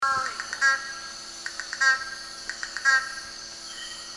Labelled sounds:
Slender-billed Crow (Corvus enca)
- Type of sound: call
- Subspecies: compilator
- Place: Pahang; Deerland, Malaysia
- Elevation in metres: 35
- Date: 2009-11-14 07:05
- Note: This short cut includes some less frequently heard clicking notes. Note that taxa presently included in Corvus enca probably represent at least 4-5 species